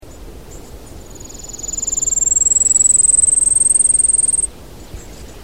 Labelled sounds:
Brown-capped Whitestart (Myioborus brunniceps)
- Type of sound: song
- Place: Along road down to the Río Khatu; near Inquisivi, La Paz, Bolivia
- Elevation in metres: 2050
- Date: 1994-01-28 7:30